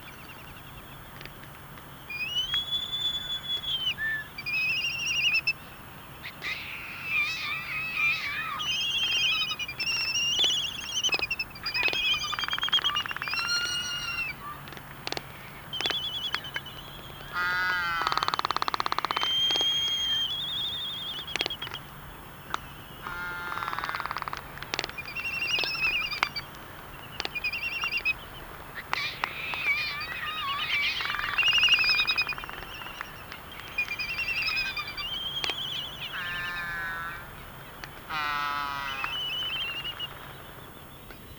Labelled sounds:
Laysan Albatross (Phoebastria immutabilis)
- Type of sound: call